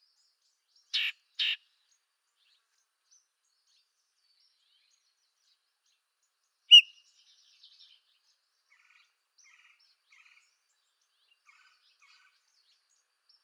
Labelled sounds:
Yellow-breasted Chat (Icteria virens)
- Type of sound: song